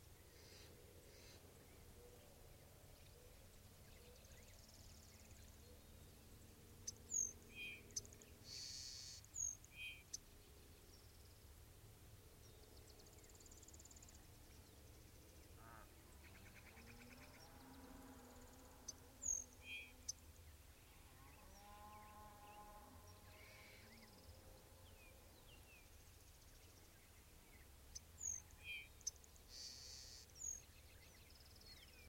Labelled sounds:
Sierra Madre Sparrow (Xenospiza baileyi)
- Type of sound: song